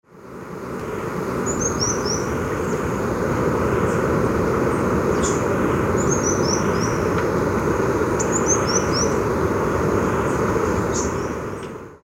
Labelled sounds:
White-winged Tanager (Piranga leucoptera)
- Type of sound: call
- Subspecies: ardens
- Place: Pichincha: ridge between Río Mindo and Río Nambillo, 3 km SE Mindo, Ecuador
- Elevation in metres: 1620
- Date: 1997-07-29 12:00